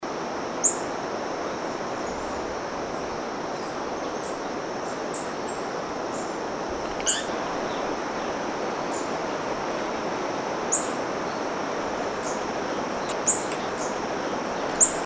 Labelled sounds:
Ashy-throated Warbler (Phylloscopus maculipennis)
- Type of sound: call
- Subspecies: maculipennis
- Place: Jigme Dorji National Park, Tashitang, Bhutan
- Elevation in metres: 1700
- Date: 2012-11-05 10:00
- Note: As with a lot of recordings from Bhutan there is a river in the background